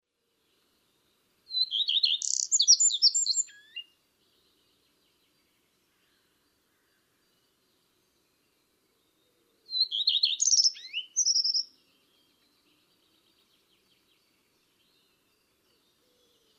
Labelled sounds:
Common Redstart (Phoenicurus phoenicurus)
- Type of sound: song
- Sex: male
- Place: Kalmthout, Antwerpen, Vlaanderen, Belgium
- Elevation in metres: 20
- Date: 2021-05-18 08:00